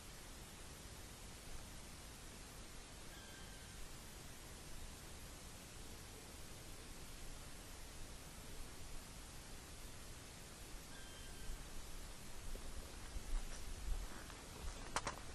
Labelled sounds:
Black Woodpecker (Dryocopus martius)
- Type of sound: call
- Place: Terranova di Pollino, Provincia di Cosenza, Basilicata, Italy
- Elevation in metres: 1500
- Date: 2020-10-10 17:00